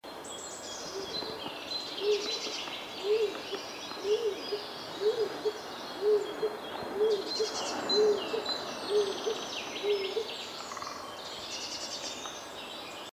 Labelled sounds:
Stock Dove (Columba oenas)
- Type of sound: song
- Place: Bürgerbusch, forest north of Highway, Germany
- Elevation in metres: 100
- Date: 2021-04-15 10:11